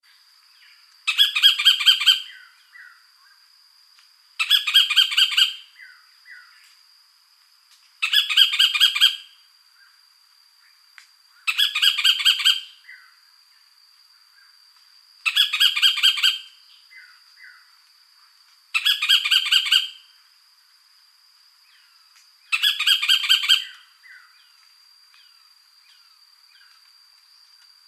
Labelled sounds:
White-eyed Foliage-gleaner (Automolus leucophthalmus)
- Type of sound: call
- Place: Reserva Ecológica de Guapi Açu (REGUA), RJ, Brazil
- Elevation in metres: 30
- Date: 2015-09-05 12:30